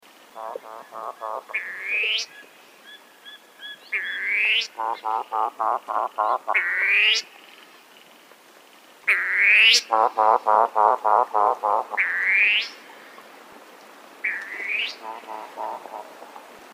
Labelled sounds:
New Guinea Woodcock (Scolopax rosenbergii)
- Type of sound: roding sounds
- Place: Baliem Valley, Indonesia
- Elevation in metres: 3400
- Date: 2009-07-25